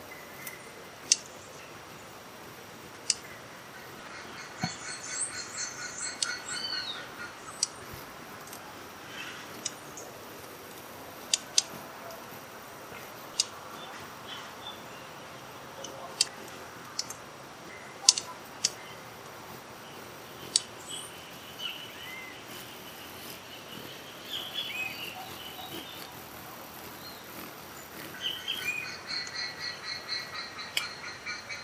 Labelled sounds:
Fork-tailed Woodnymph (Thalurania furcata)
- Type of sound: call, flight call
- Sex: female
- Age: adult
- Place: Reserva do Setor Sítio de Recreio Caraíbas-Goiânia, Goiás, Brazil
- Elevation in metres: 750
- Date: 2021-04-30 17:16
- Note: Ave se alimentava em flores no jardim